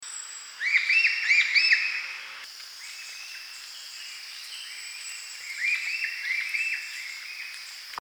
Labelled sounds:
Piping Crow (Corvus typicus)
- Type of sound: call
- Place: Sulawesi, Lore Lindu, Danau Tambing, Indonesia
- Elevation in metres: 1700
- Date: 2017-08-04 11:27